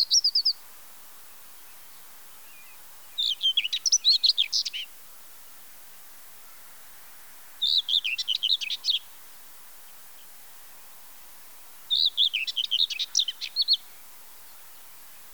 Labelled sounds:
Common Whitethroat (Curruca communis)
- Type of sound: song